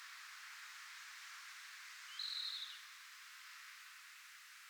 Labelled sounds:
Water Rail (Rallus aquaticus)
- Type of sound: call, flight call, nocturnal flight call
- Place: Wijk bij Duurstede, Utrecht, Netherlands
- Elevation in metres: 4
- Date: 2020-08-19 01:17
- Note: Nocturnal migration. Recorded from backyard. Olympus LS12 with 2 Primo EM172 mics. High pass filtered (1.5 kHz/24 dB)